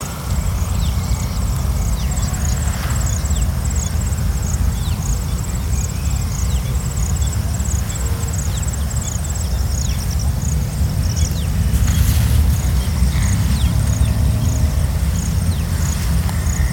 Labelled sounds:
Tricolored Munia (Lonchura malacca)
- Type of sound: call
- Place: Chennai, Kanchipuram, Tamil Nadu, India
- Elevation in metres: 0
- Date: 2019-09-22 09:00